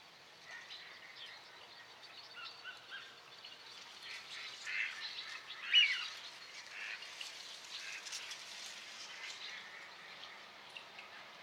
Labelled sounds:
Eurasian Wigeon (Mareca penelope)
- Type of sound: call
- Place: Dongtan Nature Reserve, Chongming Island, Shanghai, China
- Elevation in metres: 0
- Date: 2023-11-27 07:55